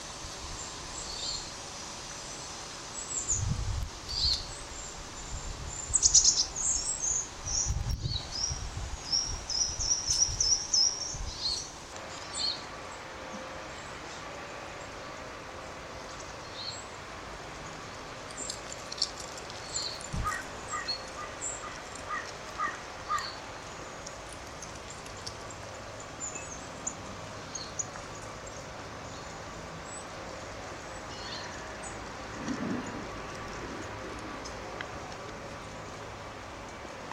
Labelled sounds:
Brambling (Fringilla montifringilla)
- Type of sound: call